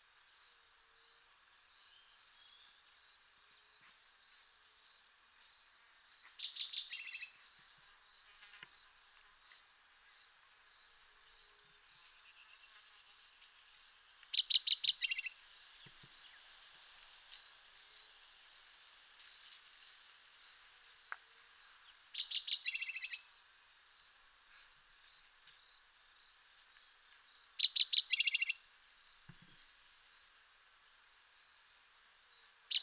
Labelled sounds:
Oaxaca Sparrow (Aimophila notosticta)
- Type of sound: song